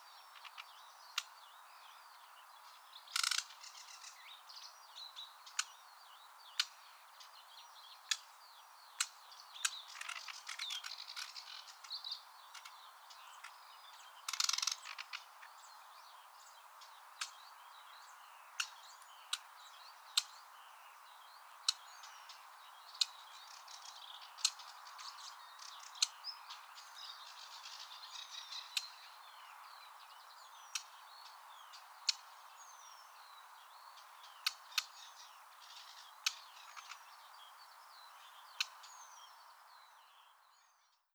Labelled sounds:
Sedge Warbler (Acrocephalus schoenobaenus)
- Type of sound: call